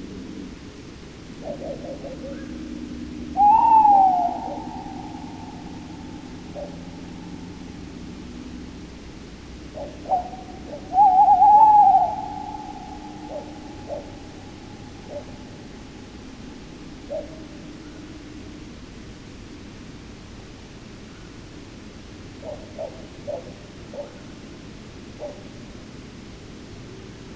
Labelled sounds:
Tawny Owl (Strix aluco)
- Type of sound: song